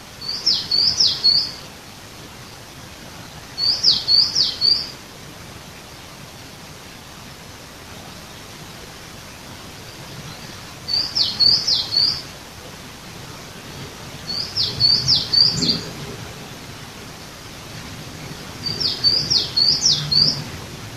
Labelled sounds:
Coal Tit (Periparus ater)
- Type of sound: song